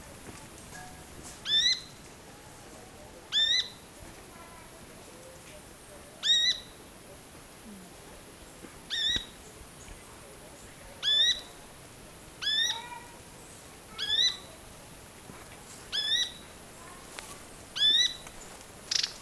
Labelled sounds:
Rufous Spinetail (Synallaxis unirufa)
- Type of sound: song